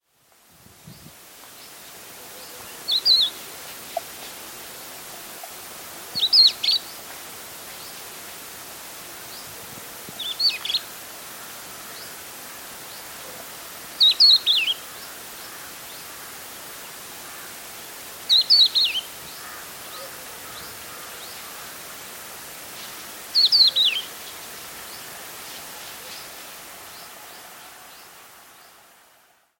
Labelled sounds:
Malabar Lark (Galerida malabarica)
- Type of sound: song
- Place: Blue Mormon Hotel, Bhimashankar, India
- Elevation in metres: 1000
- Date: 2011-01-09 07:55
- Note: Habitat: Open grassy patch with cottages near forest. Bird singing from fence wire